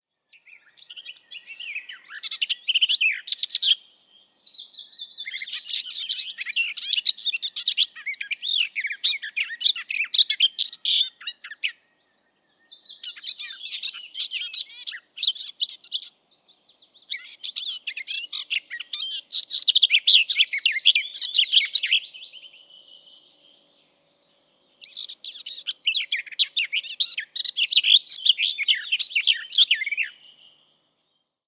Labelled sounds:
Garden Warbler (Sylvia borin)
- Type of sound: song
- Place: Bådahällan, Umeå Municipality, Västerbotten County, Sweden
- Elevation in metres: 0
- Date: 2023-05-23 07:00